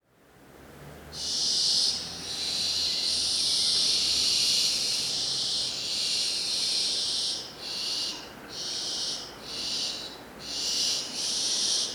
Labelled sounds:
Western Barn Owl (Tyto alba)
- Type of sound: begging call, call
- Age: adult, juvenile
- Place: Luz de Tavira (near Luz (Luz de Tavira)), Tavira, Faro, Portugal
- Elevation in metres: 40
- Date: 2023-02-28 06:11